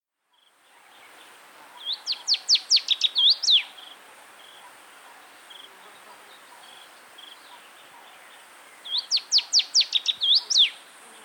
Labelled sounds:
Striped Pipit (Anthus lineiventris)
- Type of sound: song
- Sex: male
- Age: adult
- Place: Mountain Sanctuary Park, Rustenburg (near Buffelspoort), North West, South Africa
- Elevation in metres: 1500
- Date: 1995-11-10 06:05
- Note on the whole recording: A male (same individual as in XC662837; song phrases here vary slightly from in that recording) singing from within the canopy of a 3-4 m tall tree, on a well-wooded, rocky slope. A small river flows nearby. Original analogue recording digitized; modified slightly, using high pass filtering, as well as slight amplification